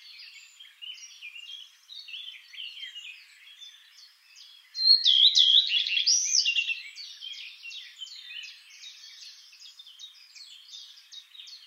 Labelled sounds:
Common Redstart (Phoenicurus phoenicurus)
- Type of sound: song